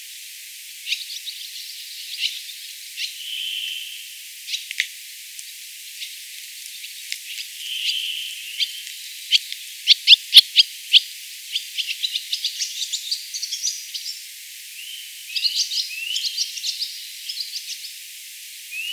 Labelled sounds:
Barn Swallow (Hirundo rustica)
- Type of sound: call
- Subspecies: tytleri
- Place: Baikal Ringing Station, Tankhoy, Irkutsk, Russian Federation
- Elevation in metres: 440
- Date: 2018-06-09 13:08